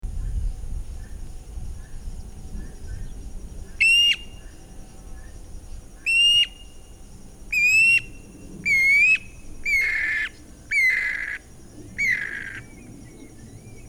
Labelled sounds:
Guira Cuckoo (Guira guira)
- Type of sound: song
- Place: Brazil Banhado-São José dos Campos, Brazil
- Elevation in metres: 550
- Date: 2010-02-28 10:57